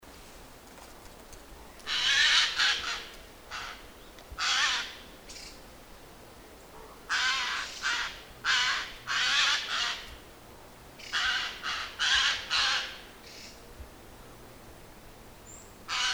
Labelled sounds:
Eurasian Jay (Garrulus glandarius)
- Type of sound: call
- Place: Borjomi-Kharagauli Natonial Park, Georgia
- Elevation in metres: 2000
- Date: 2014-09-27 12:00